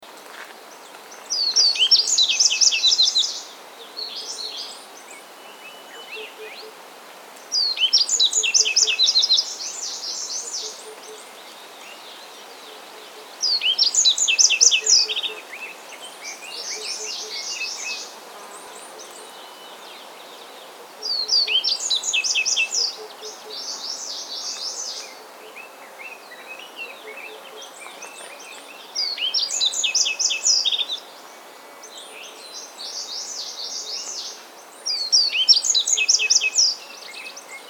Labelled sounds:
Yellow-throated Bunting (Emberiza elegans)
- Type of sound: song
- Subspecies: elegantula
- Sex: male
- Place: Foping road tunnel area, Xian Shi, Shaanxi Sheng, China
- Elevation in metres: 2000
- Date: 2016-05-18 10:00